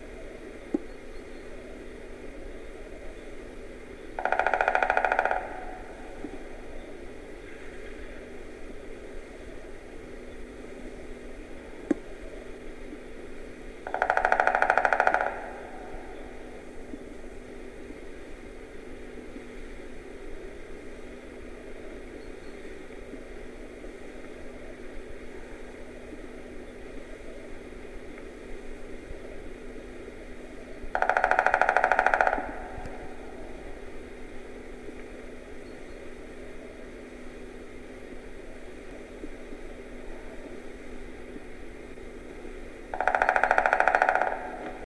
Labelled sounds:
Eurasian Three-toed Woodpecker (Picoides tridactylus)